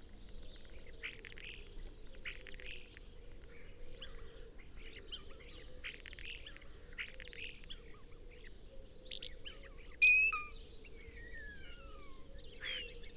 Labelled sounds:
Common Starling (Sturnus vulgaris)
- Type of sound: call